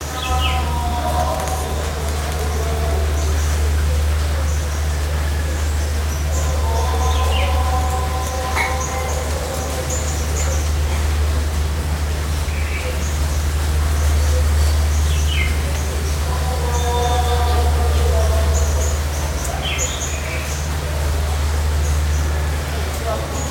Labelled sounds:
Andaman Flowerpecker (Dicaeum virescens)
- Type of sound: call, flight call
- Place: Port Blair, South Andaman, Andaman and Nicobar Islands, India
- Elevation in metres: 30
- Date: 2019-08-12 07:30